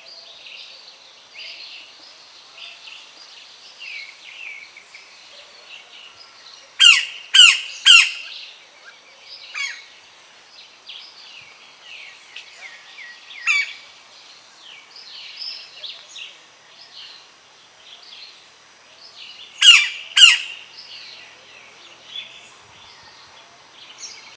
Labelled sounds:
Fernandina's Flicker (Colaptes fernandinae)
- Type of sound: call